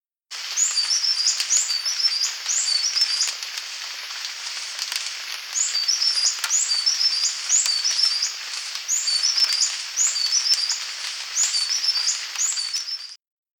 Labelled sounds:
Straight-billed Hermit (Phaethornis bourcieri)
- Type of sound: song
- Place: BDFFP, Amazonas state, Brazil
- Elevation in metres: 110